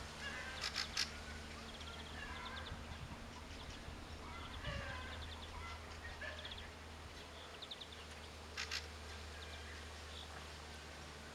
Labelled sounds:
Fieldfare (Turdus pilaris)
- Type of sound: song